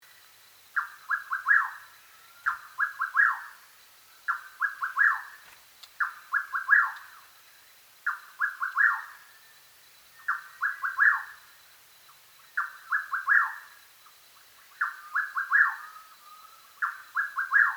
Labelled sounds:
Rufous Nightjar (Antrostomus rufus)
- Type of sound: song
- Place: Pousada do Parque, Chapada dos Guimares, Mato Grosso, Brazil
- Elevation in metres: 700
- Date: 2019-09-01 05:30
- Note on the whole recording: About 20m away on edge of forest